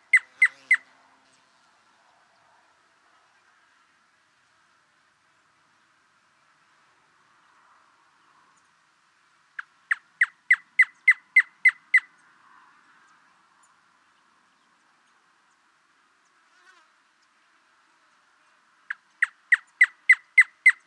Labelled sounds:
Sandy Gallito (Teledromas fuscus)
- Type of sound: song